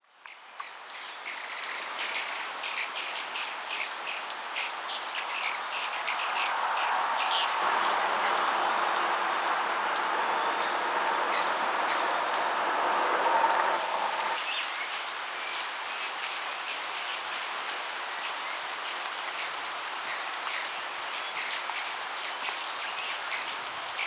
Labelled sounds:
Oaxaca Hummingbird (Eupherusa cyanophrys)
- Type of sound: call
- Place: Sierra Madre del Sur, Oaxaca, Mexico
- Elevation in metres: 1955
- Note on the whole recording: The higher pitched, tinnier sounding notes belong to this species. The rest of the buzzier toned notes are of Berylline Hummingbird